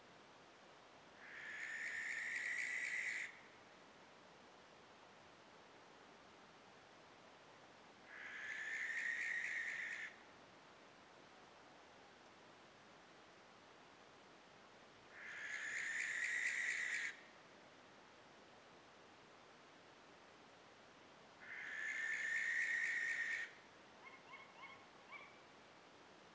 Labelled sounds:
Western Barn Owl (Tyto alba)
- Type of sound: song
- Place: Teurthéville-Bocage, Manche, Normandie, France
- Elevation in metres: 60
- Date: 2020-04-23 22:30